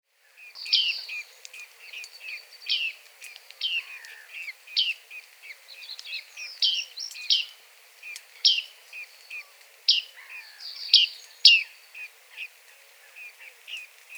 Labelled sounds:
Bearded Reedling (Panurus biarmicus)
- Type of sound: call
- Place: Han Vejle, Fjerritslev, Jammerbugt Municipality, North Denmark Region, Denmark
- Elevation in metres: 0
- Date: 2009-03-29 09:30